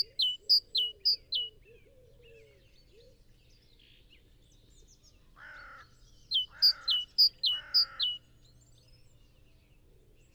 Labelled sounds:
Great Tit (Parus major)
- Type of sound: call
- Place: Ryedale District (near Helperthorpe), North Yorkshire, England, United Kingdom
- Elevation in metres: 80
- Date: 2018-02-22 06:07
- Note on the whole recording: Great tit call ... song ... not filtered ... parabolic ... background noise